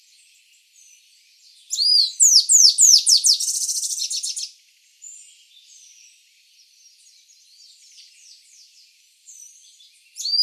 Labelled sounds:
Choco Brushfinch (Atlapetes crassus)
- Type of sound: song
- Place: Mindo, Pichincha, Ecuador
- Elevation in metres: 1200
- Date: 2015-02-02 06:30